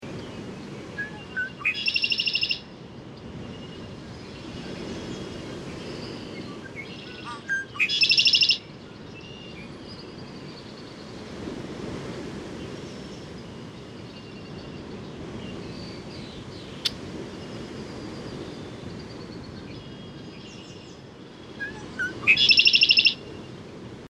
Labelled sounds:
Red-winged Blackbird (Agelaius phoeniceus)
- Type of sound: song
- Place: Pelee (near Leamington), Essex County, Ontario, Canada
- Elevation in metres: 180
- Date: 2019-05-13 12:00